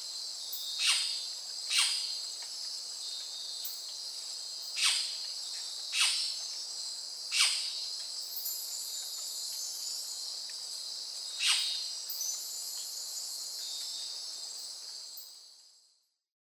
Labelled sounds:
Barred Owlet-nightjar (Aegotheles bennettii)
- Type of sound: Calls